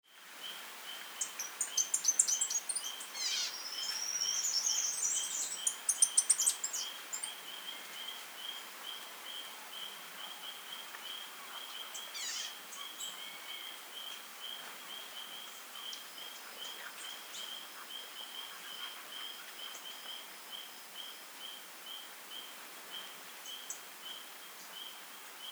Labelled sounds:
Three-striped Warbler (Basileuterus tristriatus)
- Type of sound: call, song
- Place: RNA Arrierito Antioqueño, Anorí, Antioquia, Colombia
- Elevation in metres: 1300
- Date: 2017-01-22 12:13